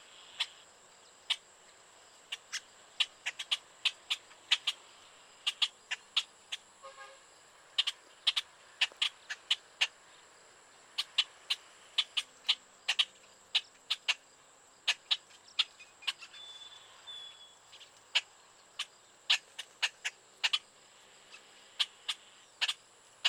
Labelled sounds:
Great-tailed Grackle (Quiscalus mexicanus)
- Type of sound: call